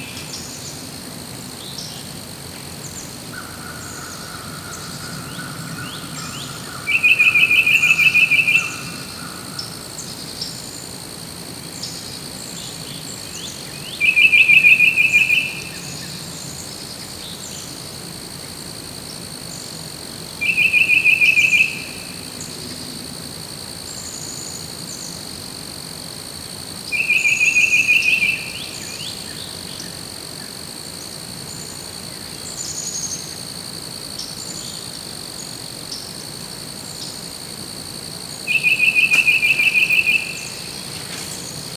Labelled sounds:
Tufted Titmouse (Baeolophus bicolor)
- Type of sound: song